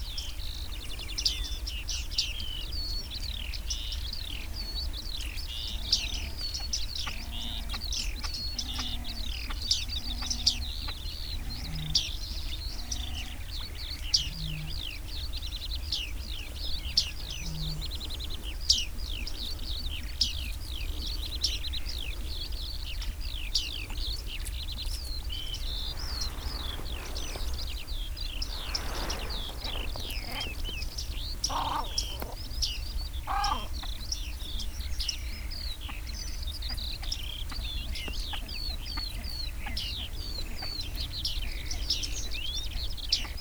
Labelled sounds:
Bearded Reedling (Panurus biarmicus)